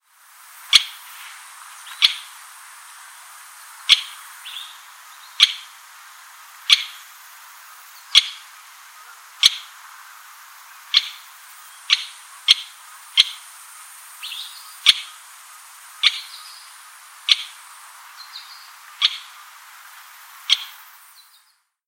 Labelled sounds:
African Goshawk (Accipiter tachiro)
- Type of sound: call
- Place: Tharfield (near Port Alfred), Eastern Cape, South Africa
- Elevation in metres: 20
- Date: 2017-01-16 07:13
- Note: Bird flying over riverine forest in the morning